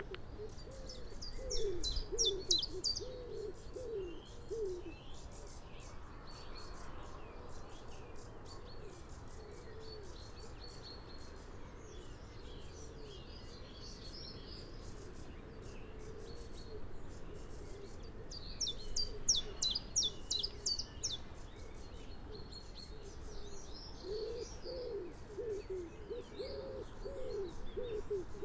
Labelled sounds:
Common Chiffchaff (Phylloscopus collybita)
- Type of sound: call, song
- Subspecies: collybita
- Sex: male
- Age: adult
- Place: Ryedale District (near Helperthorpe), North Yorkshire, England, United Kingdom
- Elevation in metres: 80
- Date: 2023-04-01 06:59